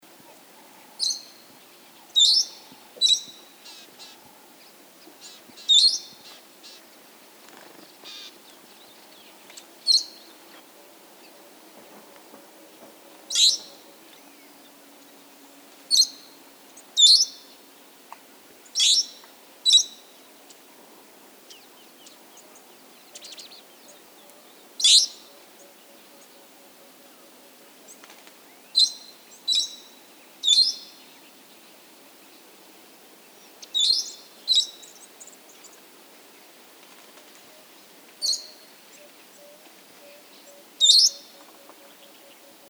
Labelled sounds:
Brown-headed Parrot (Poicephalus cryptoxanthus)
- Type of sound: call
- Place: Mjejane Private Game Reserve, Hectorspruit, Mpumalanga, South Africa
- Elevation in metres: 220
- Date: 2017-07-06 08:30
- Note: Two birds working through the canopy in search of pods and fruit. Loud, shrieking calls (recorder levels set way down)